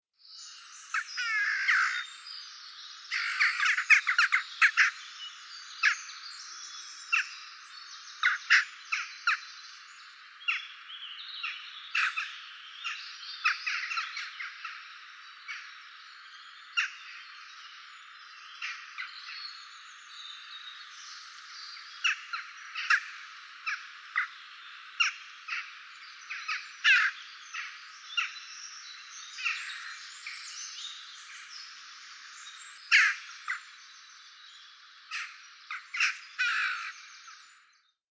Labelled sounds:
Western Jackdaw (Coloeus monedula)
- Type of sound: call
- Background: Winterkoning)
- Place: Heidebos, Moerbeke, Oost-Vlaanderen, Belgium
- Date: 2007-05-01 09:05